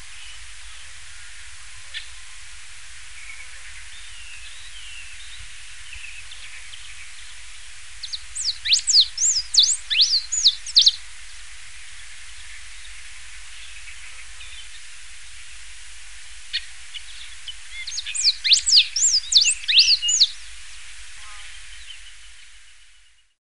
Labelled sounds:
Ringed Warbling Finch (Microspingus torquatus)
- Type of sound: song